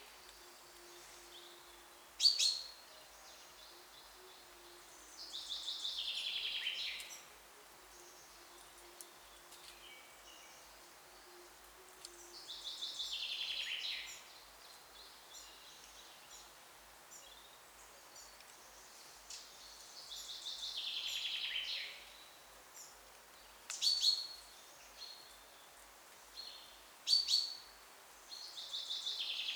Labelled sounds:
Common Chaffinch (Fringilla coelebs)
- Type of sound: call